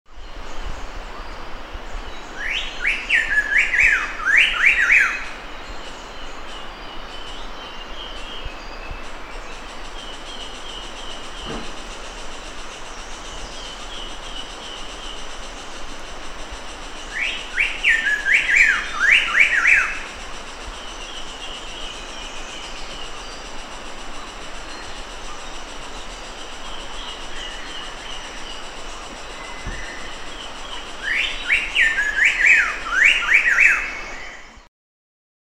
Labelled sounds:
Striated Laughingthrush (Grammatoptila striata)
- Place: Shemgang, Bhutan
- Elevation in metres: 1000
- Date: 2010-01-05